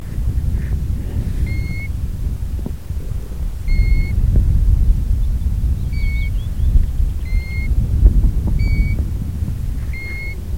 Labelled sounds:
European Golden Plover (Pluvialis apricaria)
- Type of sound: call
- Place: Devdisfjellet, Norway
- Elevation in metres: 25
- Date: 2011-06-20 12:00